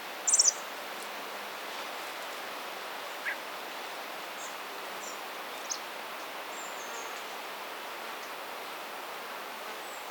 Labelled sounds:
Common Blackbird (Turdus merula)
- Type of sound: call